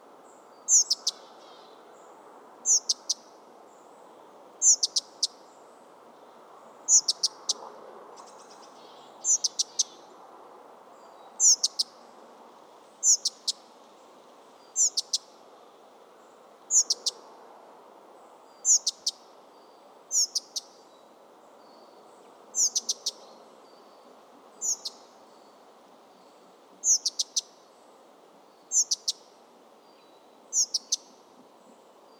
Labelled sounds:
Spotted Flycatcher (Muscicapa striata)
- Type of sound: call
- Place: Kåddis, Umeå, Västerbottens län, Sweden
- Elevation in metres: 60
- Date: 2017-07-25 09:30